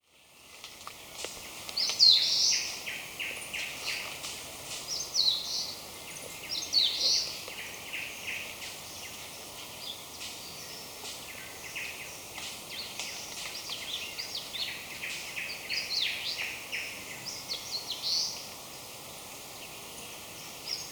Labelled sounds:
Eastern Crowned Warbler (Phylloscopus coronatus)
- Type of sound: song
- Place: Khlong Suan, Khlong Saeng Wildlife Sanctuary, Suratthani Province, Thailand
- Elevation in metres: 110
- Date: 2016-02-25 07:30